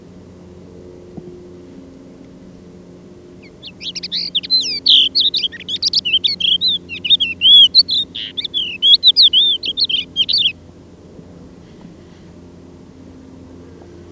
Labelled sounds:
Thekla's Lark (Galerida theklae)
- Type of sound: imitation, song
- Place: Salses-le-Château, Pyrénées-Orientales, Occitanie, France
- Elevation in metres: 170
- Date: 2018-04-21 13:00